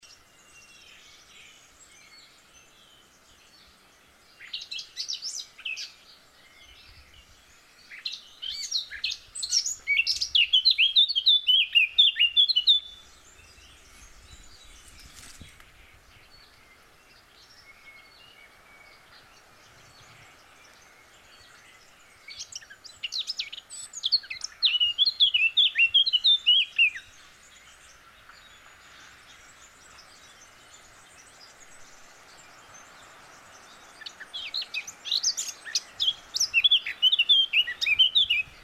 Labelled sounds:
Eurasian Blackcap (Sylvia atricapilla)
- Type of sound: song
- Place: Vinya nova, Collbató, Catalunya, Spain
- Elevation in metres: 450
- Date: 2010-05-10 11:33